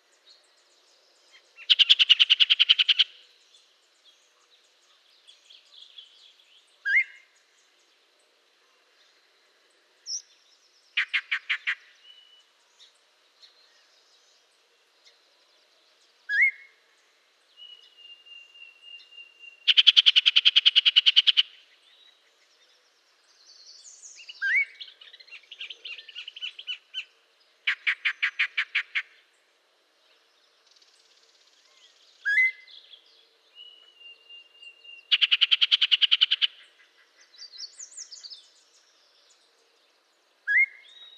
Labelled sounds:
Yellow-breasted Chat (Icteria virens)
- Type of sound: song